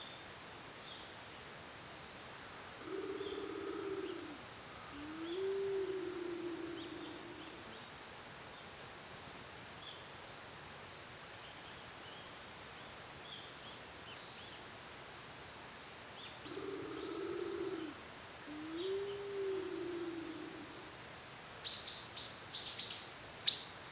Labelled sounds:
Japanese Wood Pigeon (Columba janthina)
- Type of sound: song
- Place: Yambaru National Park, Okinawa, Japan
- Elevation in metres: 260
- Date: 2021-02-22 16:30